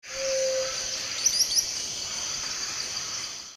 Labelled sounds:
Solitary Sandpiper (Tringa solitaria)
- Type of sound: call
- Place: crique Limonade amont, Saül, French Guiana
- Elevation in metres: 210
- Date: 2008-03-04 07:30